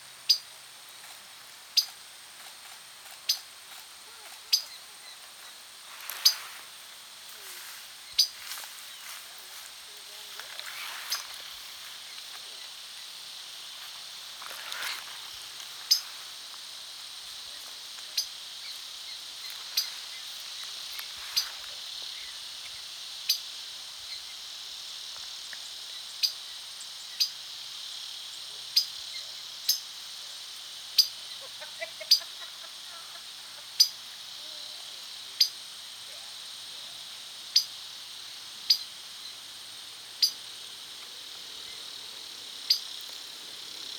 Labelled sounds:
Blue Grosbeak (Passerina caerulea)
- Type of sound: alarm call